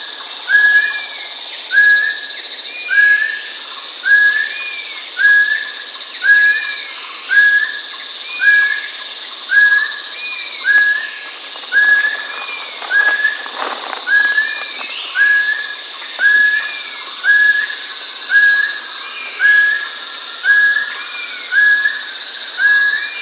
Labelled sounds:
Rufous-collared Kingfisher (Actenoides concretus)
- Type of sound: song